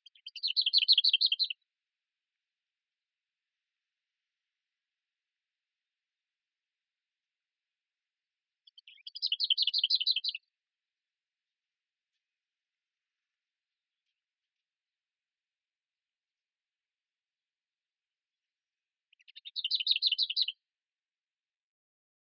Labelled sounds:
Lesser Whitethroat (Curruca curruca)
- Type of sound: call